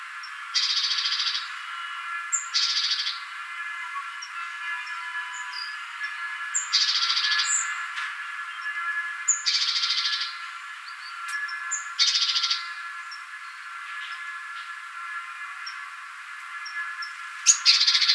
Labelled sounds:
Great Tit (Parus major)
- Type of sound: call
- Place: Augsburg, Vogelmauer 13, Germany
- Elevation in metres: 480
- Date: 2016-01-06 10:00